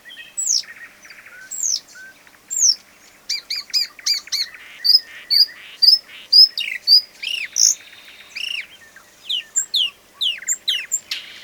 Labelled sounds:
Marsh Warbler (Acrocephalus palustris)
- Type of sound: song